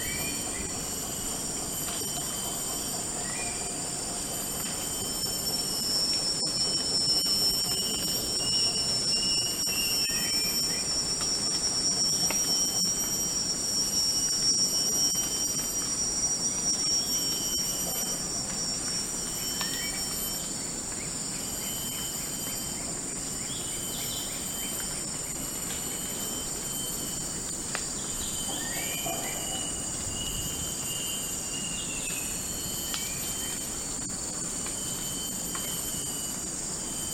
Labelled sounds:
Changeable Hawk-Eagle (Nisaetus cirrhatus)
- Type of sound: call